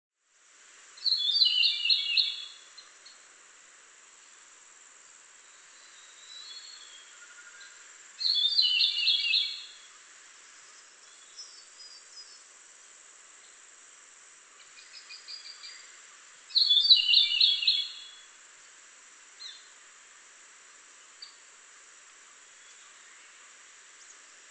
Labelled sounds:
Puff-backed Bulbul (Euptilotus eutilotus)
- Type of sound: song
- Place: Deremakot forest reserve, Sabah, Borneo, Malaysia
- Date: 2017-02-07 09:00